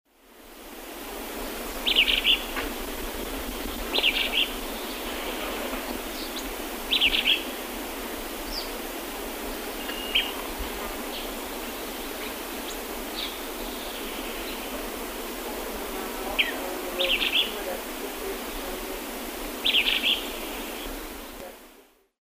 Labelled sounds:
Small-billed Elaenia (Elaenia parvirostris)
- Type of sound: call, dawn song
- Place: Napo: km 35 Narupa-Loreto road, Ecuador
- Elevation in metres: 1080